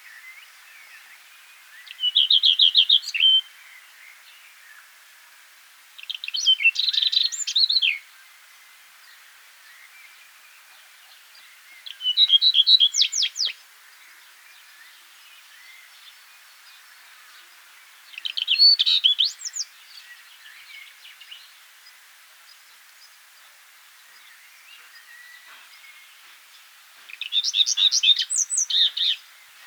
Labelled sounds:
Common Redstart (Phoenicurus phoenicurus)
- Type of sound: song